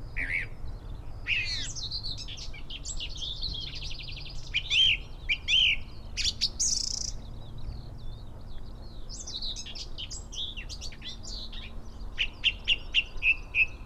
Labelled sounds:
Song Thrush (Turdus philomelos)
- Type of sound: song